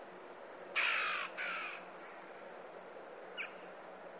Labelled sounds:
Western Jackdaw (Coloeus monedula)
- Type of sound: call
- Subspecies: spermologus
- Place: IJsselstein, IJsselstein, Utrecht, Netherlands
- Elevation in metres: 0
- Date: 2020-04-28 07:30